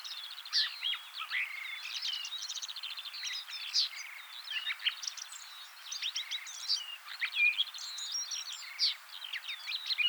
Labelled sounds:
Song Thrush (Turdus philomelos)